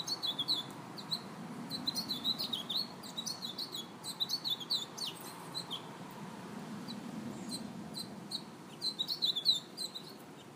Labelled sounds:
House Finch (Haemorhous mexicanus)